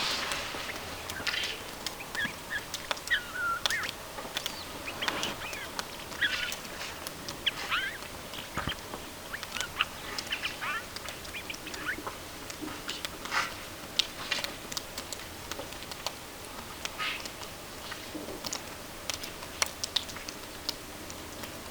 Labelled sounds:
Siberian Jay (Perisoreus infaustus)